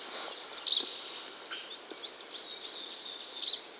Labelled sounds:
Two-barred Warbler (Phylloscopus plumbeitarsus)
- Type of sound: call
- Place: Road to Teplie Ozera, Irkutsk Oblast, Russian Federation
- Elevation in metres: 480
- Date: 2019-06-20 05:00